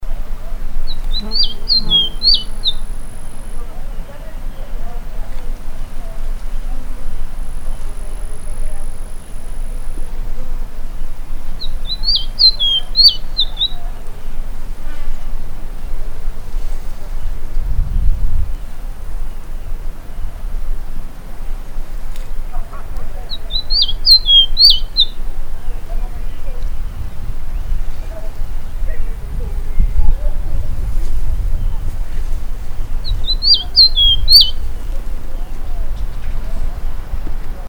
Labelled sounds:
Ruddy-breasted Seedeater (Sporophila minuta)
- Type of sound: call, song
- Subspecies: minuta
- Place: Serrania de la Macarena. Caño Cristales, Colombia
- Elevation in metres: 255
- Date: 2011-08-11 12:44
- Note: In open, rocky habitat with low vegetation and scattered small trees. Male